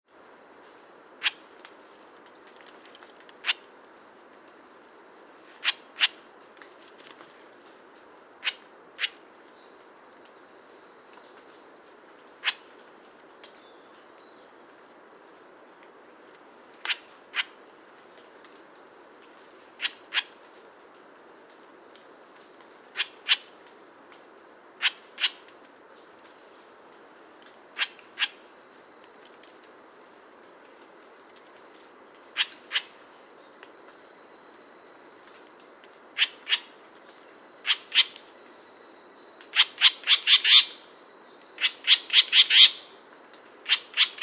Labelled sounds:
Southern Shrikebill (Clytorhynchus pachycephaloides)
- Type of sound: alarm call
- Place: Parc Provincial de La Riviere bleue, New Caledonia, France
- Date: 2009-07-01